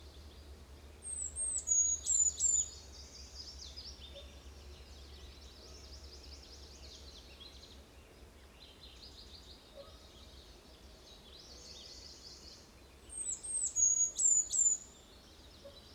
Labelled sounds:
Slaty Bunting (Emberiza siemsseni)
- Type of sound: song
- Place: Lama Monastery, nr Wolong, Sichuan, China
- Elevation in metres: 2200
- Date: 2022-06-17 8:28